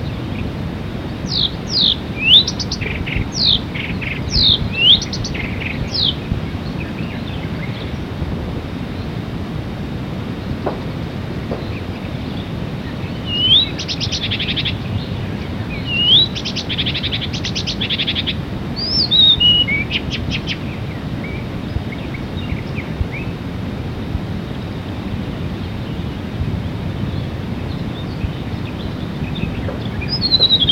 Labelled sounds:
Blyth's Reed Warbler (Acrocephalus dumetorum)
- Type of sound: song